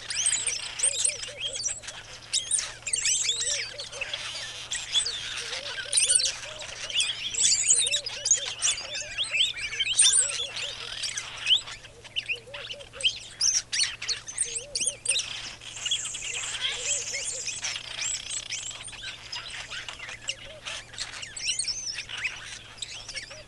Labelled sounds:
Wattled Starling (Creatophora cinerea)
- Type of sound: call